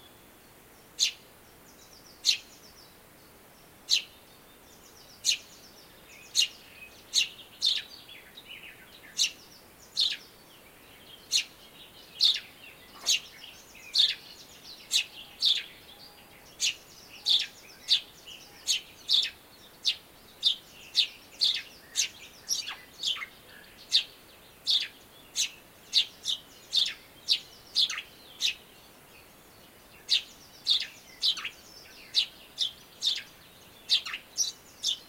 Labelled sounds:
Eurasian Tree Sparrow (Passer montanus)
- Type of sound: call
- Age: adult
- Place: Dubrava, Brescki rajon, Brest Region, Belarus
- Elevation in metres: 160
- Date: 2021-06-07 05:20